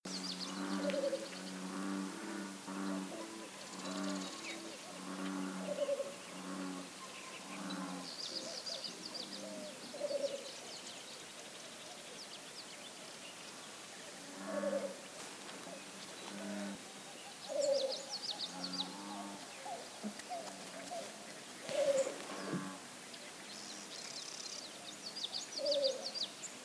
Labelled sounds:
Least Bittern (Ixobrychus exilis)
- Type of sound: song
- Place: Adobe Lake, La Paz County, Arizona, United States
- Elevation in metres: 60
- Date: 2012-05-06
- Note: Natural song from a bird hidden in reeds; I was recording from a kayak. Beginning of the cut is dominated by Bullfrogs